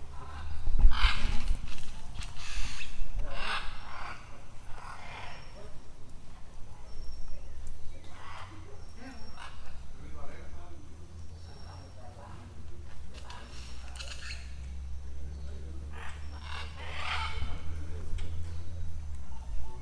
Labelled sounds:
Scarlet Macaw (Ara macao)
- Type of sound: call